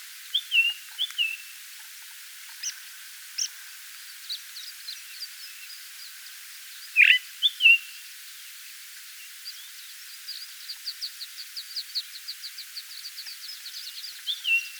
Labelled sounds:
Ring Ouzel (Turdus torquatus)
- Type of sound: flight call, song
- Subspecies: amicorum
- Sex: male
- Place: Mtskheta-Mtianeti, Georgia
- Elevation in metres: 2600
- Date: 2019-06-03 07:30